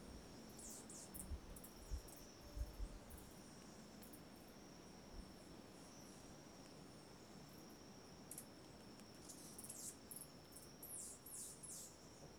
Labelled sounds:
Antillean Crested Hummingbird (Orthorhyncus cristatus)
- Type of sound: Chase call, call, flight call
- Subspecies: exilis
- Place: Zion's Hill, Saba, Netherlands
- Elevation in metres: 500
- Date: 2013-02-18 07:00
- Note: More certain chase call examples shortly before 0:1 just after 0:9 and at 0:11 Probable BFGR chip just after 0:8 Not certain about other thin chips